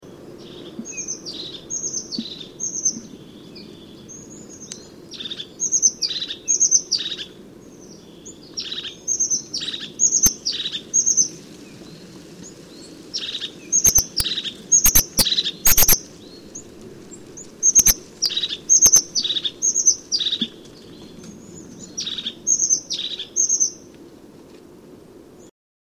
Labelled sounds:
European Crested Tit (Lophophanes cristatus)
- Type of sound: song
- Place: Allevard, Isère, Auvergne-Rhône-Alpes, France
- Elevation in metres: 1100
- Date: 2019-03-23 12:30